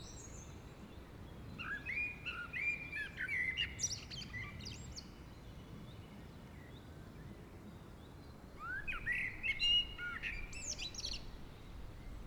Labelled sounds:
Common Blackbird (Turdus merula)
- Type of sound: song